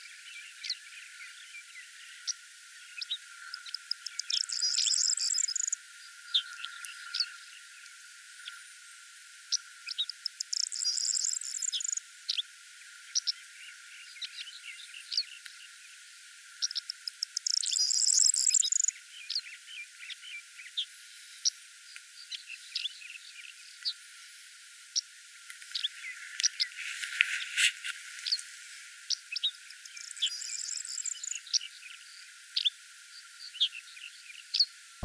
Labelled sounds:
Corn Bunting (Emberiza calandra)
- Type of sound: song